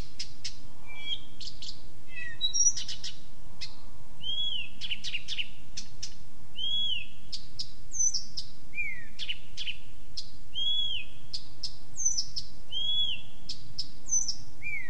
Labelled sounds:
Blyth's Reed Warbler (Acrocephalus dumetorum)
- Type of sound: song